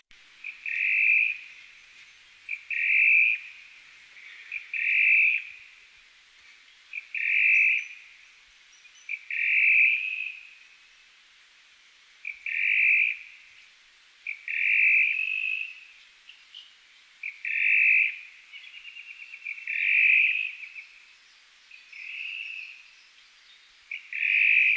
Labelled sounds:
Junin Antpitta (Grallaria obscura)